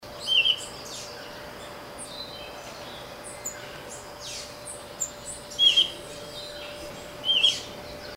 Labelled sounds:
Mistletoe Tyrannulet (Zimmerius parvus)
- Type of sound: call
- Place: Estación Biológica Las Cruces, San Vito de Coto Brus, Puntarenas, Costa Rica
- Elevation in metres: 1200
- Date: 2012-07-05